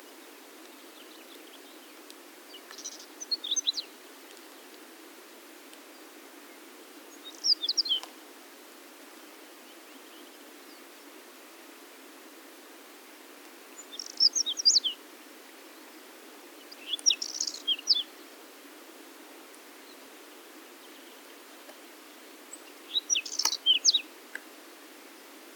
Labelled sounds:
Whinchat (Saxicola rubetra)
- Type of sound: song
- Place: Alpe Gäfis, Laterns, Laternsertal, Vorarlberg, Austria
- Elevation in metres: 1700
- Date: 2018-05-28 06:30
- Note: subalpine pasture ("Alpweide"), ZOOM H2, Audacity: highpass filter 1000Hz 6db + 300Hz 48db + Rauschverminderung